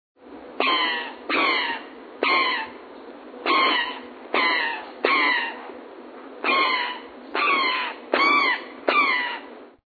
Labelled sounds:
Brown Jay (Psilorhinus morio)
- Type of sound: call
- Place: Calakmul, Campeche, Mexico
- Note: one bird calling